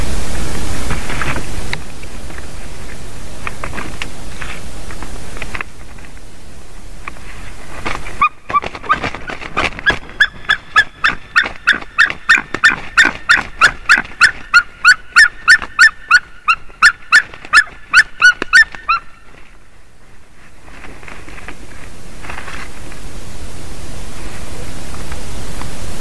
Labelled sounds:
White-tailed Eagle (Haliaeetus albicilla)
- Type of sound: song
- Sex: male
- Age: adult
- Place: Vecpils pagasts, Durbe Municipality, Latvia
- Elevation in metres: 70
- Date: 2021-02-22 18:07
- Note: The male sings his mating call. Recording is made with a video camera placed at the nest of a white-tailed sea eagle at the altitude of about 25 m above ground. Recording is not modified in any way. The microphone is placed under the nest and the mating took place on the nest. Habitat is a mixed forest with broadleaved and coniferous trees with some wetland